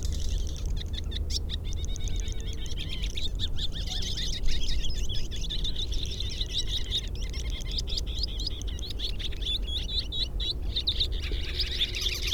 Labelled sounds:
Ethiopian Swallow (Hirundo aethiopica)